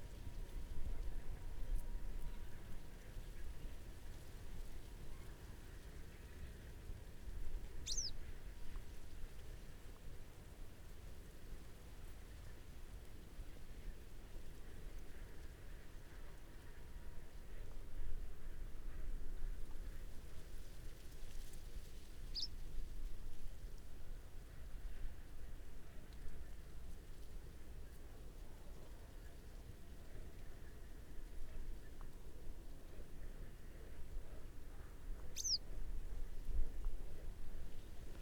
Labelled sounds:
Western Yellow Wagtail (Motacilla flava)